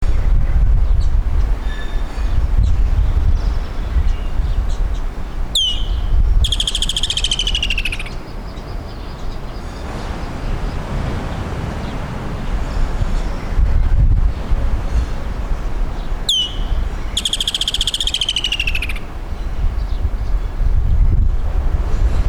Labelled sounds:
Woodland Kingfisher (Halcyon senegalensis)
- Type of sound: call
- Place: Kribi, Ocean, South, Cameroon
- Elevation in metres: 20
- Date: 2018-03-16 11:00